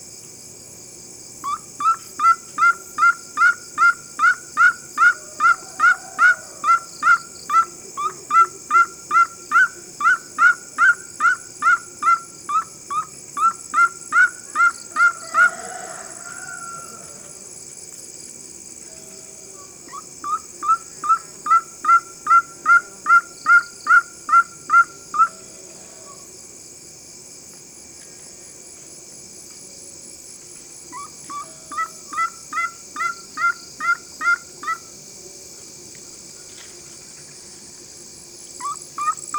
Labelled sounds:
Pale-vented Bush-hen (Amaurornis moluccana)
- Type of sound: call